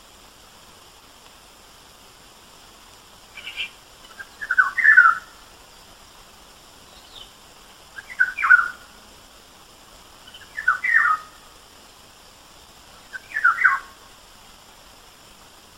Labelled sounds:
Eurasian Golden Oriole (Oriolus oriolus)
- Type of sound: song